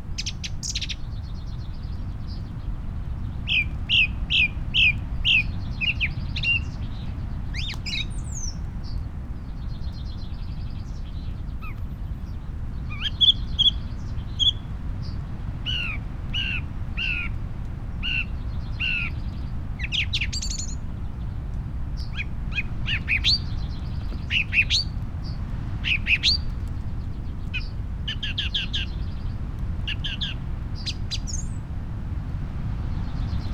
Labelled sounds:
Song Thrush (Turdus philomelos)
- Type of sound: song